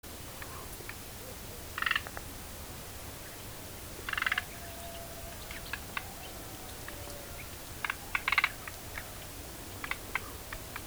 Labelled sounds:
Thrush Nightingale (Luscinia luscinia)
- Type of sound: Rattle, call
- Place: Staroye Kotyakovo, Batyrevskiy rayon, Chuvash Republic, Russian Federation
- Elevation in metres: 130
- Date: 2014-07-22 05:00